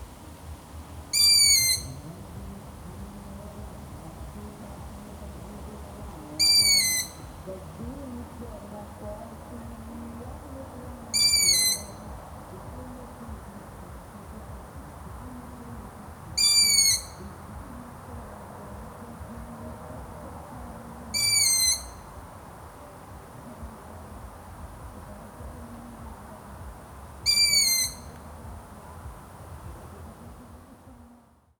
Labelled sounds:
Long-eared Owl (Asio otus)
- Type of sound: begging call